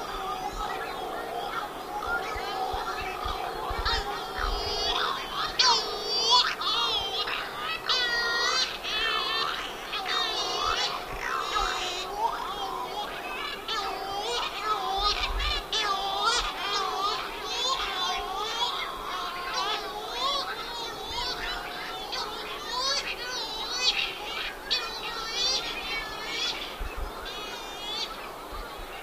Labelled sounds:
Scopoli's Shearwater (Calonectris diomedea)
- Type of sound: song